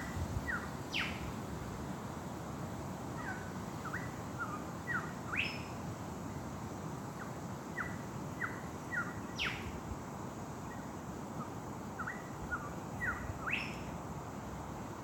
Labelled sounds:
Mangrove Golden Whistler (Pachycephala melanura)
- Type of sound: song